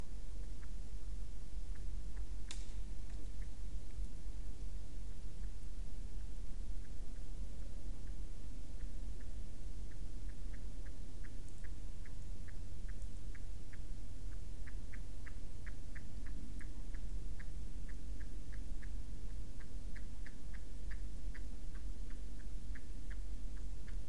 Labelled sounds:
European Nightjar (Caprimulgus europaeus)
- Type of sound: call
- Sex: male
- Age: adult
- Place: Bishops Wood, near Chipnall, Shropshire/Staffordshire, England, United Kingdom
- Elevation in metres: 140
- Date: 2020-05-25 23:00
- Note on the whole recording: Calls